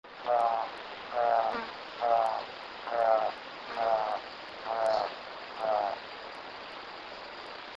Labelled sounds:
Spot-billed Toucanet (Selenidera maculirostris)
- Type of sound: song
- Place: Curucutu Nucleus, State Park of the Serra do Mar -City: Itanhaém, São Paulo State, Brazil
- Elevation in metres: 50
- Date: 2008-12-29 16:40
- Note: spontaneous